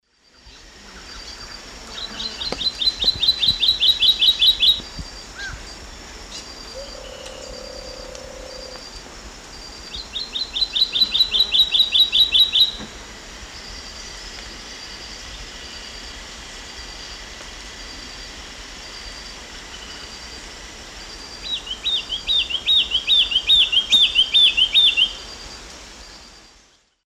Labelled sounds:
Olivaceous Greenlet (Hylophilus olivaceus)
- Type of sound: song
- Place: Napo: Narupa, Ecuador
- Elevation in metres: 1200